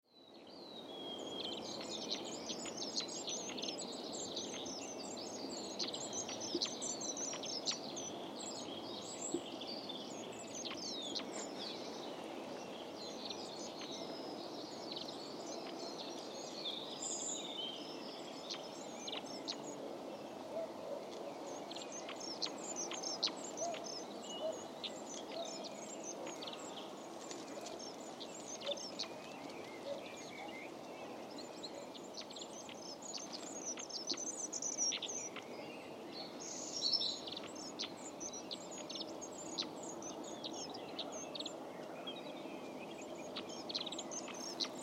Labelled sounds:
Dunnock (Prunella modularis)
- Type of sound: song
- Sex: male, uncertain
- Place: As Cañoteiras, Graña de Umia, Forcarei, Galicia, Spain
- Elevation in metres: 600
- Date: 2022-03-18 17:30
- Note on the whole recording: Initially soft interactional calls between two birds, then one begin to sing